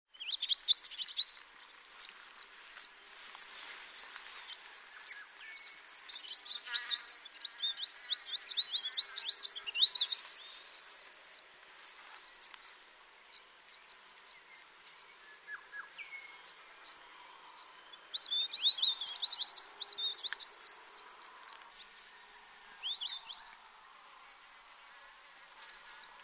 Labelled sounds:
Weebill (Smicrornis brevirostris)
- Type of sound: call
- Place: Patchewollock Bushland Reserve, Victoria, Australia
- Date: 2023-10-18 09:00